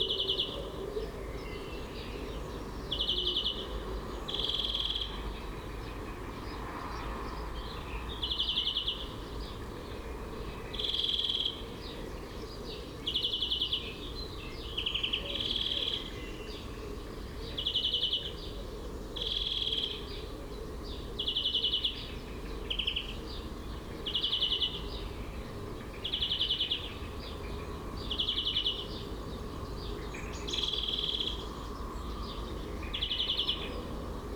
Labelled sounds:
European Greenfinch (Chloris chloris)
- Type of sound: song